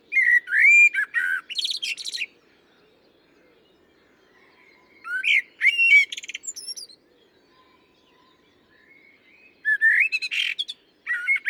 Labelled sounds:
Common Blackbird (Turdus merula)
- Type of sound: song